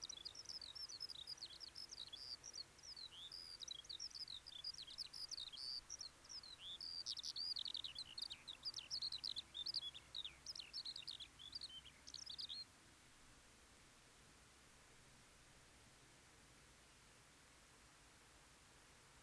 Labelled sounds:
Eurasian Skylark (Alauda arvensis)